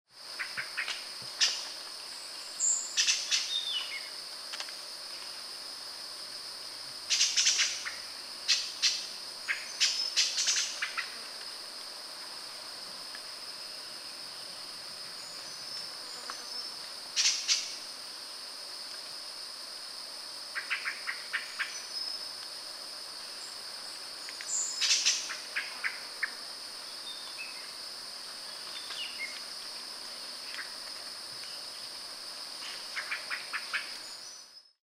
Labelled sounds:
Eyebrowed Thrush (Turdus obscurus)
- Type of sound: call
- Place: Mount Kinabalu lower slopes, Bukit Ular trail, Sabah, Borneo, Malaysia
- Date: 2017-02-05 11:00